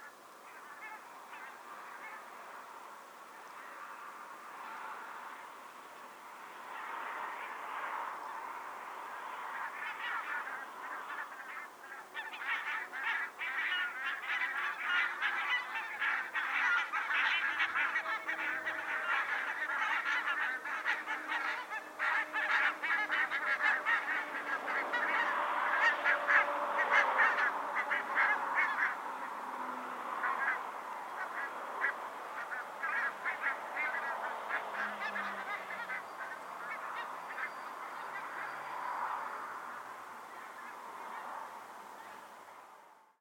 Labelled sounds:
Barnacle Goose (Branta leucopsis)
- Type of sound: nocturnal flight call